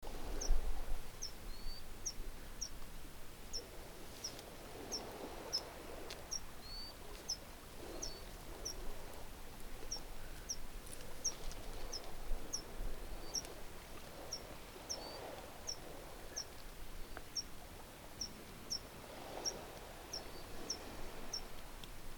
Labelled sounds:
European Rock Pipit (Anthus petrosus)
- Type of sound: call, territorial calls
- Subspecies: petrosus
- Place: Bagh Stithcliet, Isle of Harris, Scotland, United Kingdom
- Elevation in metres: 5
- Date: 2003-06-16 16:00